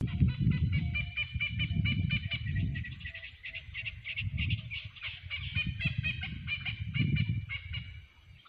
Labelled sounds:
Hildebrandt's Spurfowl (Pternistis hildebrandti)
- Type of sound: song
- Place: Mandegee farm, oloitoktok, Kenya
- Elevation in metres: 1500
- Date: 2020-09-11 18:23